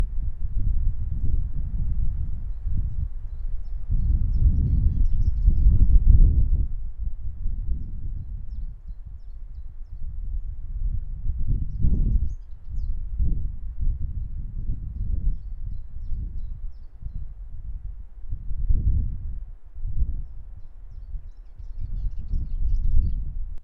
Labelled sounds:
Eastern Subalpine Warbler (Curruca cantillans)
- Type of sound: song
- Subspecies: albistriata
- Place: Pinneberg (near Helgoland), Schleswig-Holstein, Germany
- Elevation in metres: 30
- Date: 2015-05-20 07:00
- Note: short songs after overflying sparrowhawk